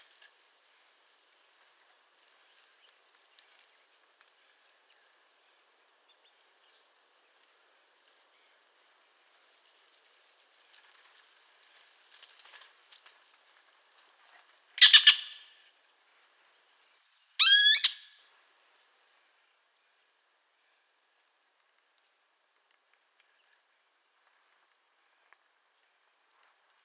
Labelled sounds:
Eared Quetzal (Euptilotis neoxenus)